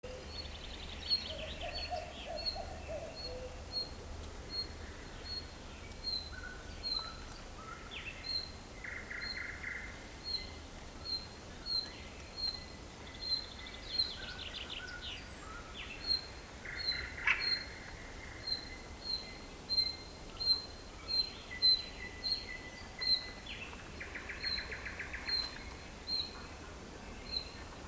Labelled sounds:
Thrush Nightingale (Luscinia luscinia)
- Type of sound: alarm call
- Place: Viktoriya, gorod Cheboksary, Chuvashia, Russian Federation
- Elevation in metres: 120
- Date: 2018-05-08 20:30